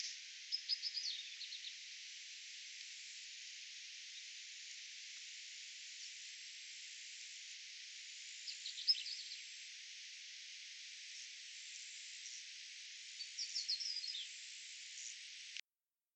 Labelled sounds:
Greater Short-toed Lark (Calandrella brachydactyla)
- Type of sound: song
- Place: Roverbella, Provincia di Mantova, Lombardia, Italy
- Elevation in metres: 40
- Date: 2018-06-10 11:00